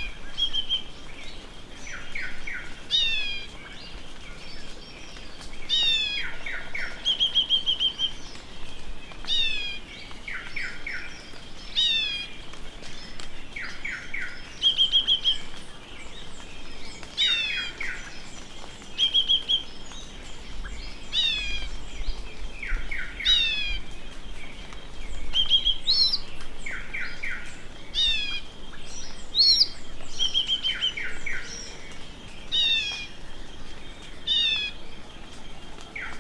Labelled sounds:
Orange-bellied Euphonia (Euphonia xanthogaster)
- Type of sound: song